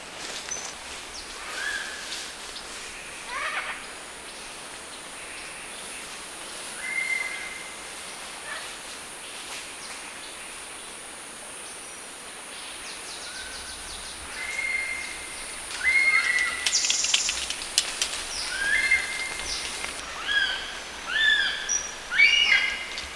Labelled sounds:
Tickell's Brown Hornbill (Anorrhinus tickelli)
- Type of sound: call